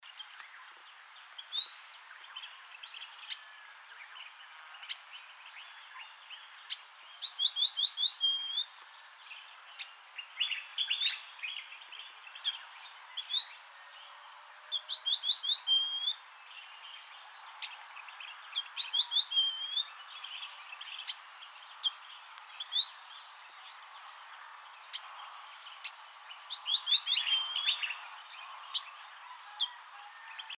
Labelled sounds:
Red-billed Firefinch (Lagonosticta senegala)
- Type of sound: song
- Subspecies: senegala
- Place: Coagri, Quinhámel, Biombo, Guinea-Bissau
- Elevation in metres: 10
- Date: 2020-02-15 08:00